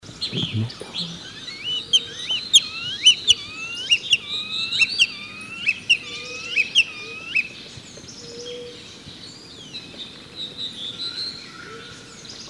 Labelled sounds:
Strong-billed Woodcreeper (Xiphocolaptes promeropirhynchus)
- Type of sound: song
- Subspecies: crassirostris
- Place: Loja: Tambo Negro 10 km E Macará, Ecuador
- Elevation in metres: 650
- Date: 1991-02-04 08:25